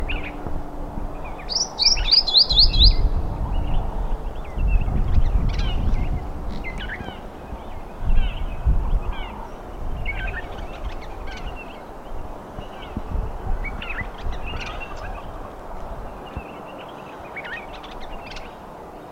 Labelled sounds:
White-bellied Sunbird (Cinnyris talatala)
- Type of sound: song
- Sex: male
- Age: adult
- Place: Leeuberg, Ferreira, BFN, Free State, South Africa
- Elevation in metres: 1400
- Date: 2021-06-19 09:00